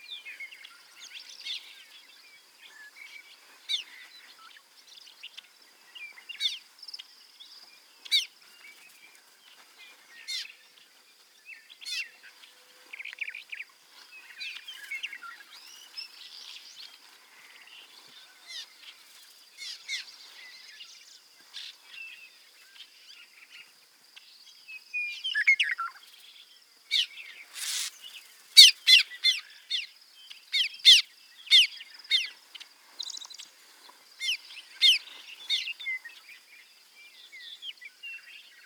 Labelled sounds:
American Cliff Swallow (Petrochelidon pyrrhonota)
- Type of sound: call